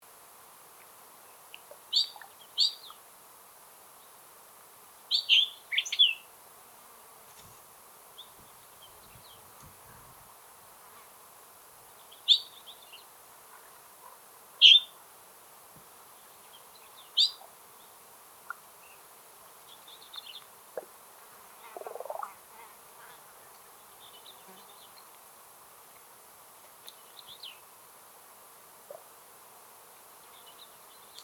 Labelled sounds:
Hooded Oriole (Icterus cucullatus)
- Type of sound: call
- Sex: male
- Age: adult
- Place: Date Creek Ranch (Private), Yavapai County, Arizona, United States
- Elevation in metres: 900
- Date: 2022-04-17 09:00
- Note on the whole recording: About 10m away in desert riparian with many large cottonwoods